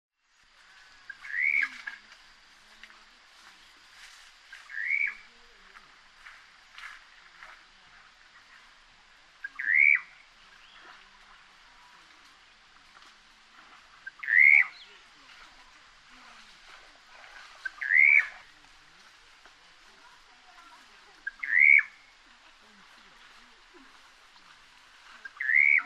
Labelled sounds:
Papyrus Yellow Warbler (Calamonastides gracilirostris)
- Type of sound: song
- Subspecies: gracilirostris
- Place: Nyarurambi, Rubanda, Uganda
- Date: 2022-06-30 10:00